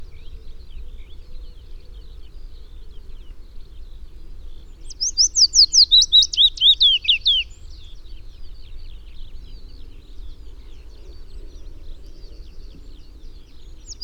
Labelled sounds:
Willow Warbler (Phylloscopus trochilus)
- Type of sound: song
- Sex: male
- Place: Ryedale District (near Helperthorpe), North Yorkshire, England, United Kingdom
- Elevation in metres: 80
- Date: 2009-07-05 07:07